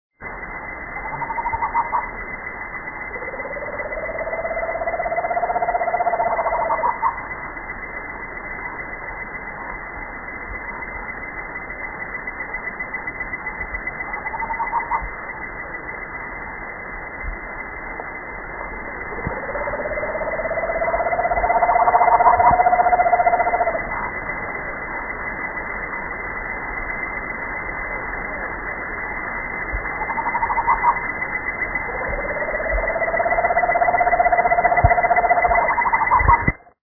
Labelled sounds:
Long-tufted Screech Owl (Megascops sanctaecatarinae)
- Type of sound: duet, song
- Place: 3.55 km NW La Palma, Valle del Lunarejo, Uruguay
- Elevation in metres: 200
- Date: 2009-10-12
- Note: Male and female songs